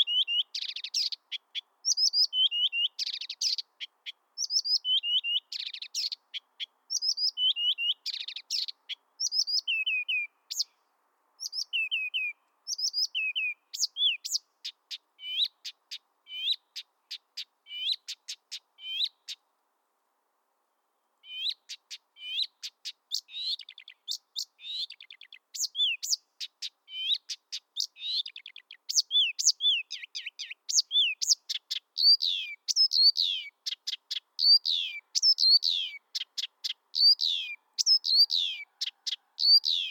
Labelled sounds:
Blyth's Reed Warbler (Acrocephalus dumetorum)
- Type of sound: song